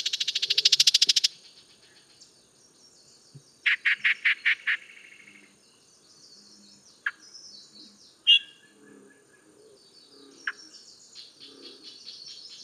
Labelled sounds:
Yellow-breasted Chat (Icteria virens)